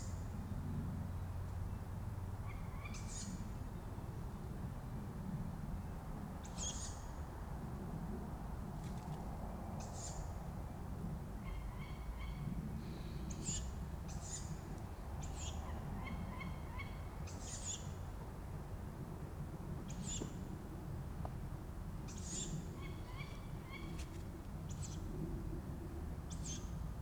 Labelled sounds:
Tawny Owl (Strix aluco)